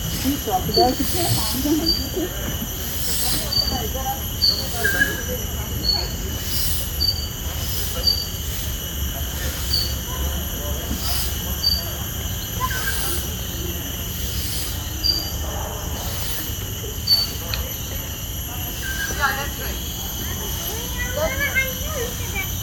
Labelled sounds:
Sakhalin Leaf Warbler (Phylloscopus borealoides)
- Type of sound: call
- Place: Singapore
- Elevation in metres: 50
- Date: 2021-02-12 09:00